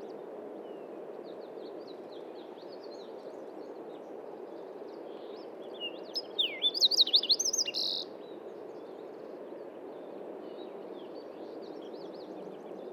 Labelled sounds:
Thick-billed Fox Sparrow (Passerella megarhyncha)
- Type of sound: song